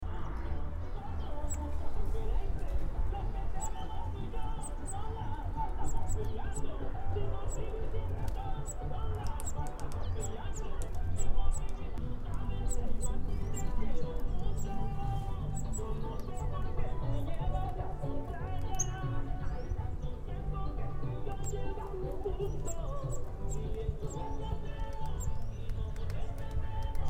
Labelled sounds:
Chestnut Piculet (Picumnus cinnamomeus)
- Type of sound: call
- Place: Los Flamencos, Riohacha, Guajira, Colombia
- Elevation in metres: 0
- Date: 2008-02-03 11:25
- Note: Calls of a female in company of a gorgeous male, very close, around 5 meters away! Well, you can always cut out the music, if you'd please!